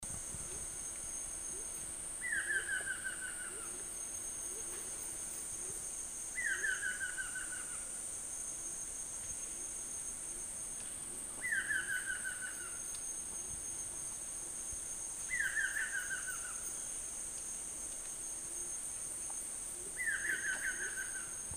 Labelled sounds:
Little Paradise Kingfisher (Tanysiptera hydrocharis)
- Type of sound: song
- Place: nr Kwatu Lodge, Elevala River, Papua New Guinea
- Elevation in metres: 150
- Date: 2009-07-15 09:00